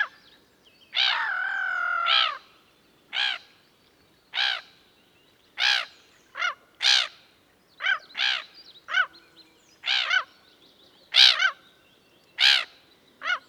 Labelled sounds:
Black-headed Gull (Chroicocephalus ridibundus)
- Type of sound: song